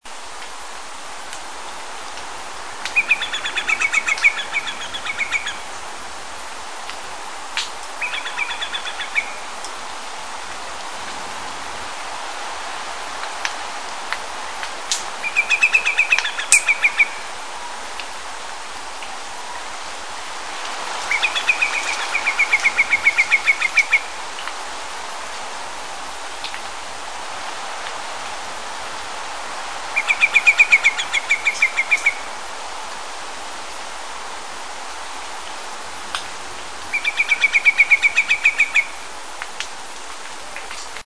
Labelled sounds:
Hudsonian Whimbrel (Numenius hudsonicus)
- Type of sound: alarm call
- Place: Icapuí, Ceará State, Brazil
- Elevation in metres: 0
- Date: 2006-09-09 12:30